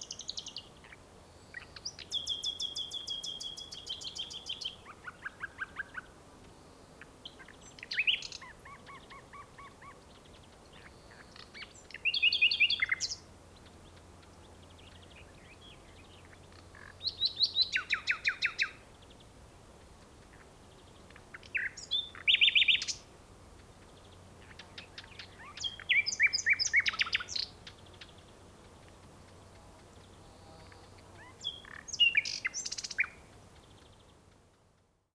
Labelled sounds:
Common Nightingale (Luscinia megarhynchos)
- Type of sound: song